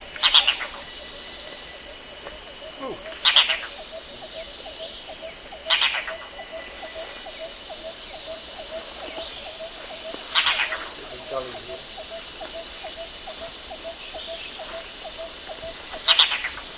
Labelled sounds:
Red-bearded Bee-eater (Nyctyornis amictus)
- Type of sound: song
- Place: Paya Maga, Sarawak, Borneo, Malaysia
- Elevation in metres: 1200
- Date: 2014-11-01 08:30